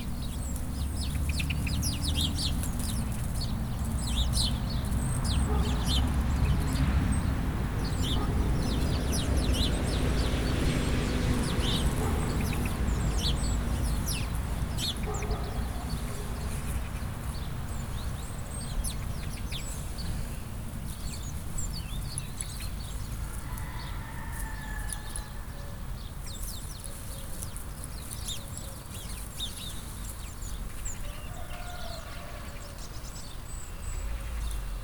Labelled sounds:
Eurasian Tree Sparrow (Passer montanus)
- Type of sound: call